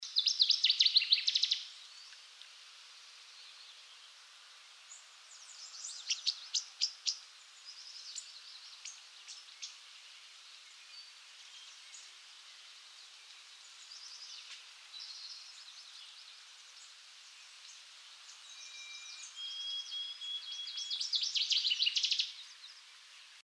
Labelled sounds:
Northern Waterthrush (Parkesia noveboracensis)
- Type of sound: song
- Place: Swan Lake Provincial Park, British Columbia, Canada
- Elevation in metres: 750
- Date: 2014-06-14 06:26
- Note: Individual No 2 recorded here; recorded because it had a rather hard, different ending to the song